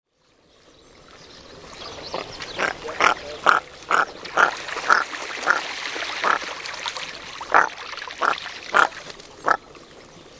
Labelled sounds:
Common Merganser (Mergus merganser)
- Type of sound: alarm call
- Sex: female
- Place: Iseo, Provincia di Brescia, Lombardia, Italy
- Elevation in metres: 190
- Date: 2018-06-10 06:12
- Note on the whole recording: Adult female with 14 chicks